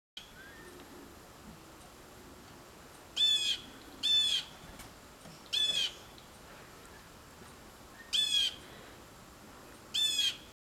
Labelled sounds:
Blue Jay (Cyanocitta cristata)
- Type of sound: call
- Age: adult
- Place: Fairfield, Clay County, Nebraska, United States
- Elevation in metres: 550
- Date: 2022-11-06 07:30
- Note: No modifications Flying between large elm tree, top of chicken house, bird platform-feeder, and crushed walnuts on driveway; 1 individual seemed to have a "dustier" looking underside-- younger/older than others?; gave "weedle" and "creek-ack" like calls when perched in tree, called "jay" when flying or alarmed; "jay" usually called when crest is raised, and the birds' tailed flick up with every "jay" called-- maybe for balance?